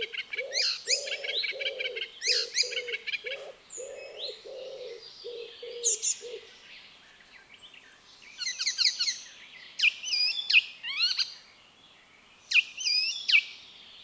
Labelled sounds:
Icterine Warbler (Hippolais icterina)
- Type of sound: song